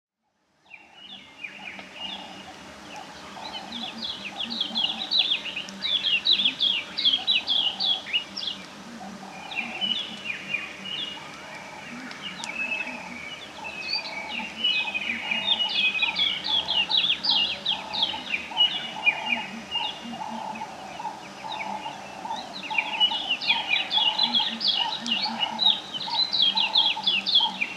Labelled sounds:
Southern Yellow White-eye (Zosterops anderssoni)
- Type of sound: song
- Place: Kafue National Park, Zambia
- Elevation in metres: 1100
- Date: 2023-08-24 06:00